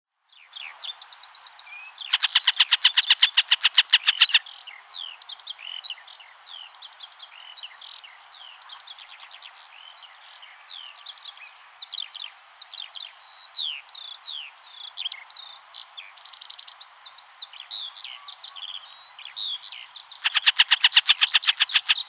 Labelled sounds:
Montagu's Harrier (Circus pygargus)
- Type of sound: alarm call
- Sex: male
- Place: Gmina Łęczyca (near Łęczyca), łęczycki, województwo łódzkie, Poland
- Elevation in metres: 100
- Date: 2019-07-10 11:00
- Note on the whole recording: Adult male alarm call